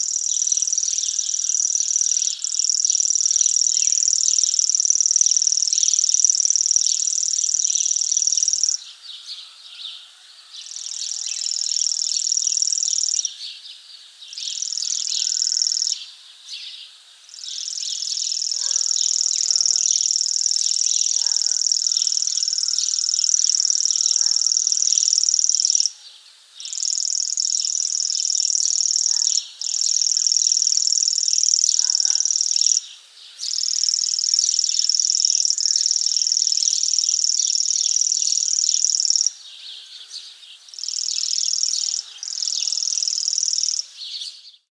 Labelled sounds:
Common Grasshopper Warbler (Locustella naevia)
- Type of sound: song